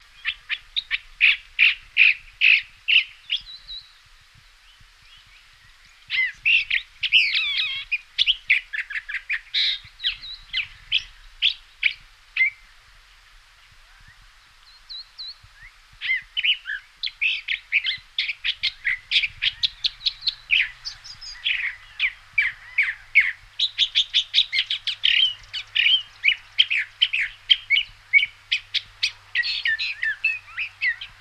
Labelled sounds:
California Thrasher (Toxostoma redivivum)
- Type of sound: song
- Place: Anza-Borrego desert, CA, United States
- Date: 2007-02-20 08:20
- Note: ID certainty 100%. (Archiv. tape 500 side A track 475 seq. A)